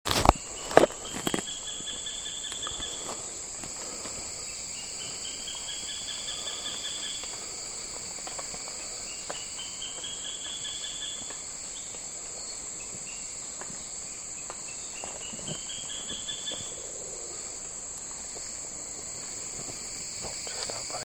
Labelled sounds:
Vanuatu Kingfisher (Todiramphus farquhari)
- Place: Loru, Espiritu Santo, Vanuatu
- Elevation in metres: 50
- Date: 2010-03-13